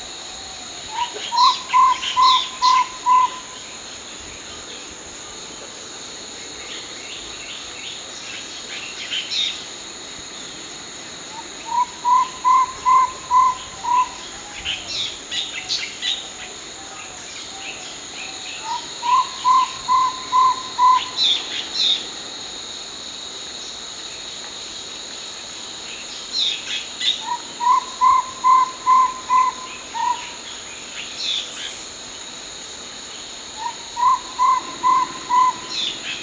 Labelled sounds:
Chestnut-backed Owlet (Glaucidium castanotum)
- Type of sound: song